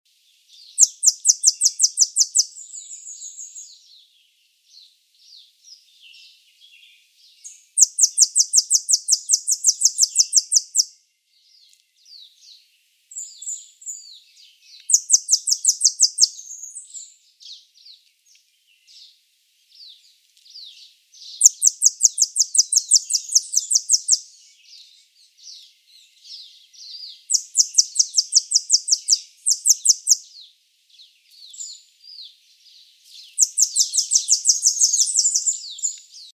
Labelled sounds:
Mauritius Fody (Foudia rubra)
- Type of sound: song
- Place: Black River Gorge National Park, Mauritius
- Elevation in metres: 700
- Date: 2012-11-19